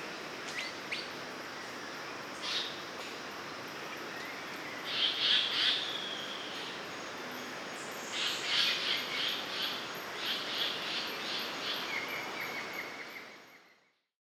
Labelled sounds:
Shining Flycatcher (Myiagra alecto)